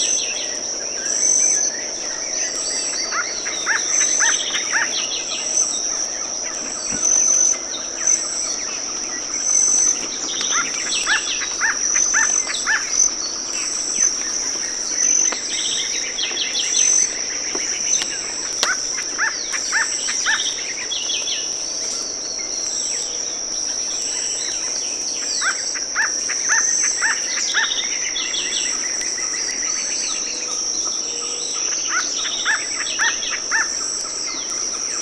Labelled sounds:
Rio Branco Antbird (Cercomacra carbonaria)
- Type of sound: song